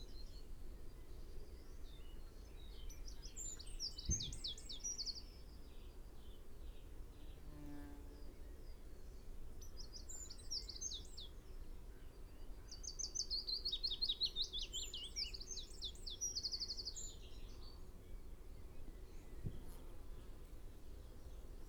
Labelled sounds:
Willow Warbler (Phylloscopus trochilus)
- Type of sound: song